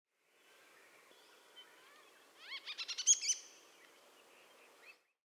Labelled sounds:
Collared Falconet (Microhierax caerulescens)
- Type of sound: call
- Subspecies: burmanicus
- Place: Tambon Ban Luang, Amphoe Chom Thong, Chang Wat Chiang Mai, Thailand
- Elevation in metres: 600
- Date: 2016-03-01 07:30
- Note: Bird calling when perched, just after exiting sleeping tree